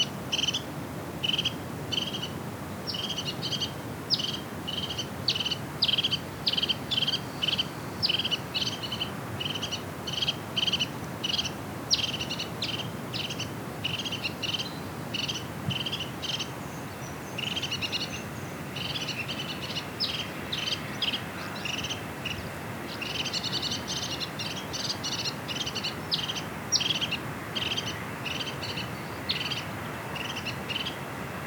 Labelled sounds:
European Crested Tit (Lophophanes cristatus)